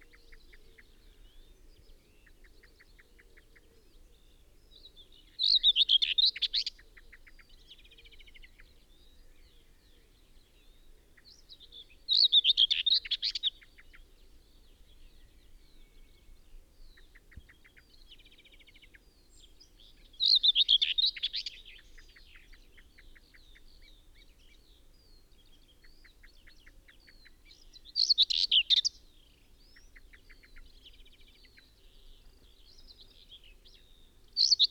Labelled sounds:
Common Whitethroat (Curruca communis)
- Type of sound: song